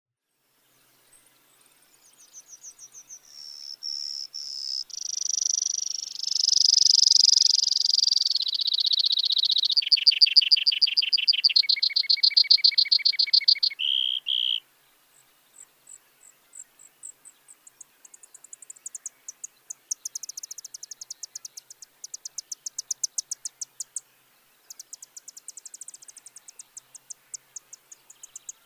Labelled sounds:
Brewer's Sparrow (Spizella breweri)
- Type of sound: call, song
- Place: Mono Lake, south end, California, United States
- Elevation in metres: 2000
- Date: 2013-05-15 11:06